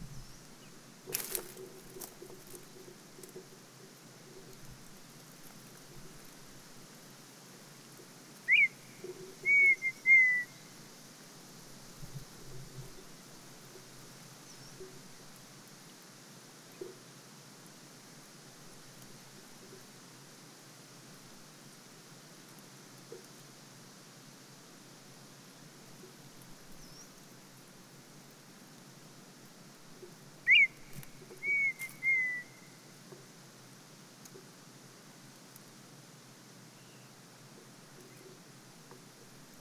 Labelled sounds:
Red-winged Tinamou (Rhynchotus rufescens)
- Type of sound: song